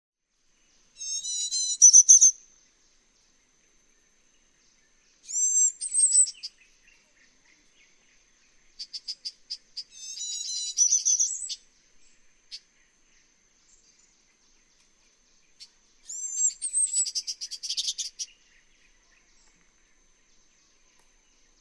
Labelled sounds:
Yellow-eyed Black Flycatcher (Melaenornis ardesiacus)
- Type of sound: song
- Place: Ruhija, Bwindi Impenetrable Forest, Kisoro, Western Region, Uganda
- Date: 2022-06-29 10:00
- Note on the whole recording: Duet of two birds perched next to one another